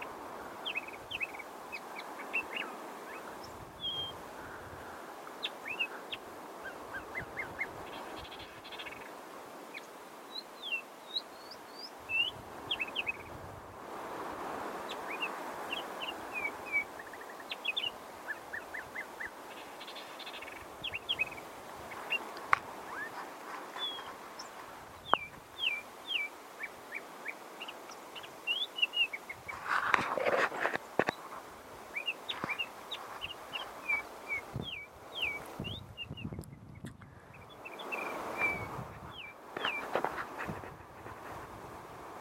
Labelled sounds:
Chestnut-vented Warbler (Curruca subcoerulea)
- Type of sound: song